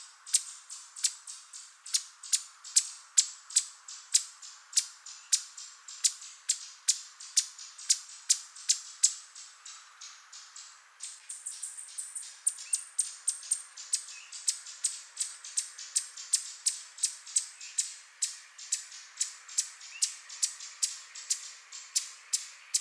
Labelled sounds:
Ovenbird (Seiurus aurocapilla)
- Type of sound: call